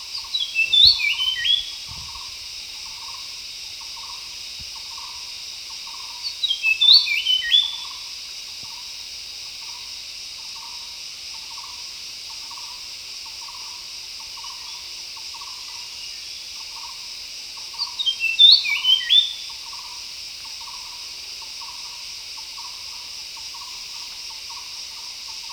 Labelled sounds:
Mountain Fulvetta (Alcippe peracensis)
- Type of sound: song